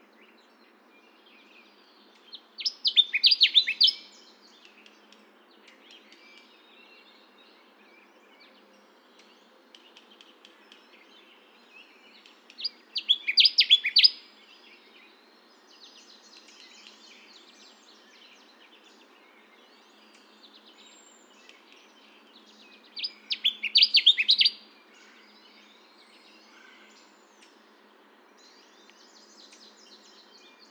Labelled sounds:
Connecticut Warbler (Oporornis agilis)
- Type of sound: song